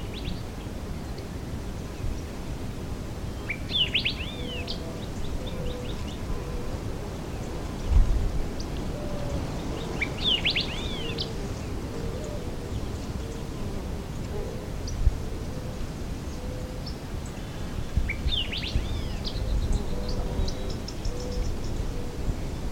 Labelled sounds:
White-eyed Vireo (Vireo griseus)
- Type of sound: song